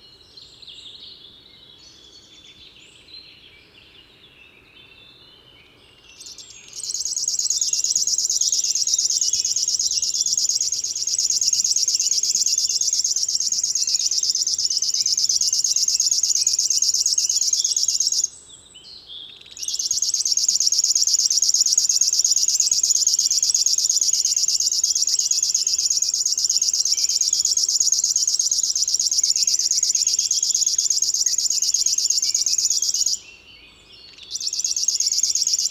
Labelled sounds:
River Warbler (Locustella fluviatilis)
- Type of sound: song